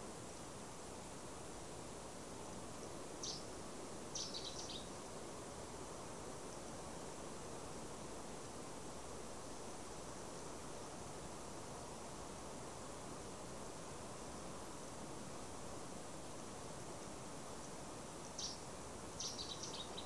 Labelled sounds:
Cetti's Warbler (Cettia cetti)
- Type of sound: song